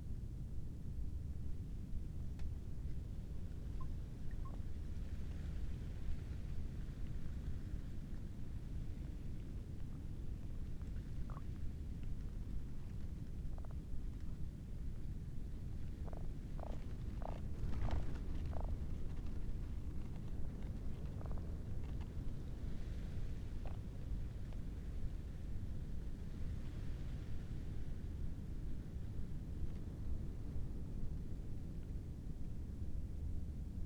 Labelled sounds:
Common Frog (Rana temporaria)
- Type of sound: advertisement call